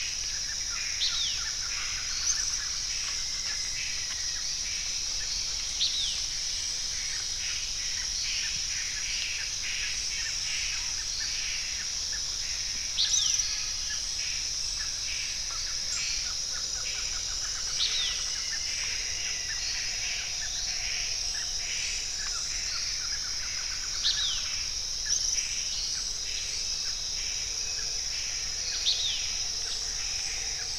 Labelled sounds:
Blackish Pewee (Contopus nigrescens)
- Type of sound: song
- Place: Carajás, Aguas Claras area, Pará, Brazil
- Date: 2005-01-21 06:30
- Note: ID certainty 100%. (Archiv. tape 357 side A track 14 seq. A)